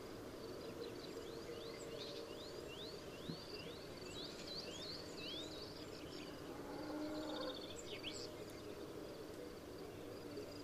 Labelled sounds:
Lesser Whitethroat (Sylvia curruca)